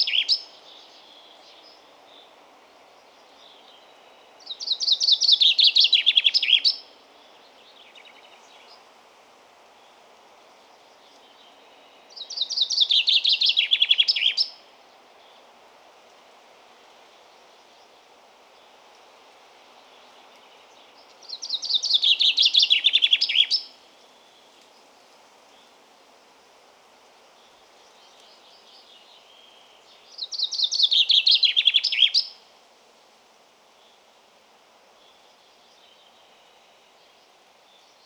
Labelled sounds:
Common Chaffinch (Fringilla coelebs)
- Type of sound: song